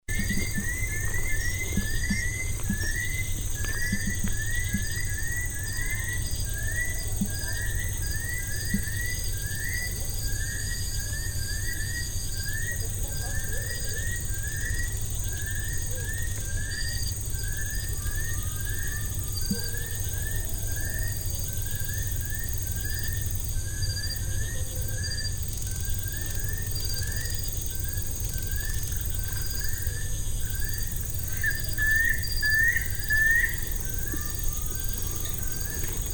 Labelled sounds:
Uniform Crake (Amaurolimnas concolor)
- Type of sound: call
- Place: Pakaas Palafitas Lodge, RO, Brazil
- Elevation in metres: 120
- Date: 2003-03-27 18:38
- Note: Secondary growth near lodge